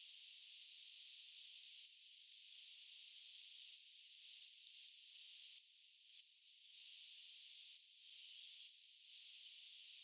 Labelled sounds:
European Robin (Erithacus rubecula)
- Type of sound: call